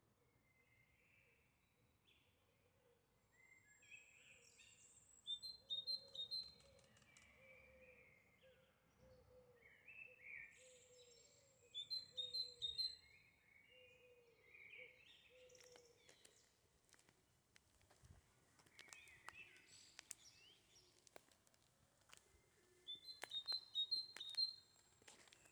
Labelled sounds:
Great Tit (Parus major)
- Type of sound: song
- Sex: male
- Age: adult
- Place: Cossato, Provincia di Biella, Piemonte, Italy
- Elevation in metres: 260
- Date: 2023-04-11 17:30